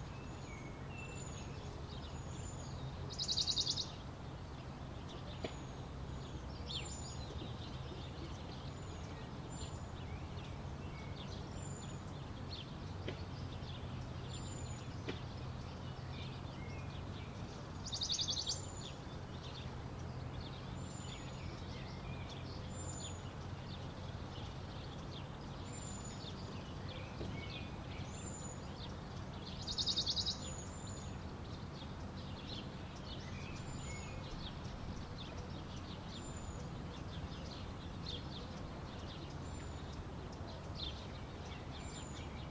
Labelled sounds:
Western Bonelli's Warbler (Phylloscopus bonelli)
- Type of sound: song